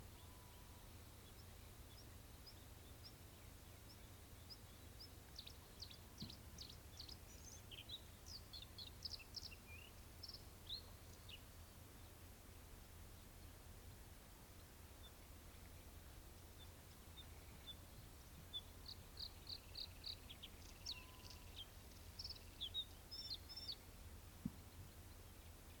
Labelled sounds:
Bluethroat (Luscinia svecica)
- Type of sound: song
- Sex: male
- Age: adult
- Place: Arrondissement d'Abbeville (near Noyelles-sur-Mer), Somme, Hauts-de-France, France
- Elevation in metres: 0
- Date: 2021-06-03 22:55